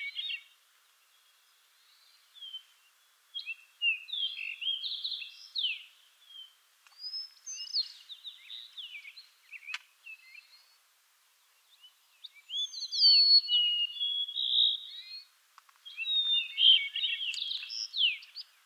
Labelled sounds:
Golden-crowned Sparrow (Zonotrichia atricapilla)
- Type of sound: song